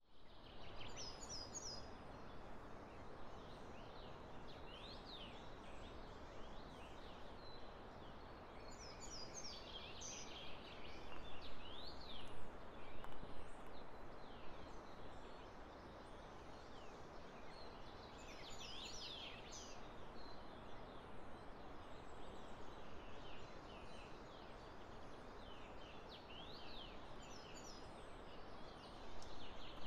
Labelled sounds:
Semicollared Flycatcher (Ficedula semitorquata)
- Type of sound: song
- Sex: male
- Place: Dilijan NP, Armenia
- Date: 2023-05-12 08:30